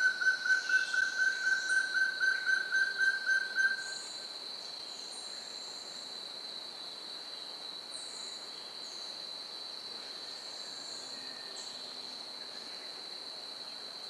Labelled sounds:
Schwartz's Antthrush (Chamaeza turdina)
- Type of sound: song